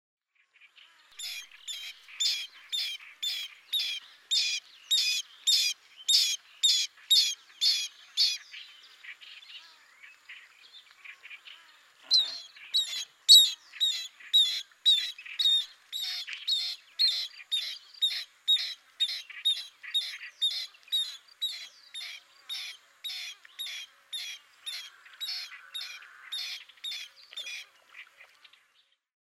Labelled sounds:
Bronze-winged Jacana (Metopidius indicus)
- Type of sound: call
- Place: Keoladeo National Park, Bharatpur, Rajasthan, India
- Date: 2019-04-06 10:00